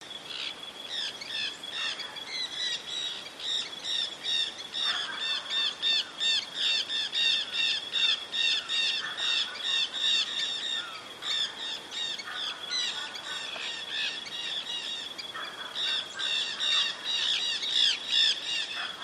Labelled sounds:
Golden-capped Parakeet (Aratinga auricapillus)
- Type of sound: flight call
- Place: Cláudio, Minas Gerais, Brazil
- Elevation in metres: 850
- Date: 2013-04-27 11:00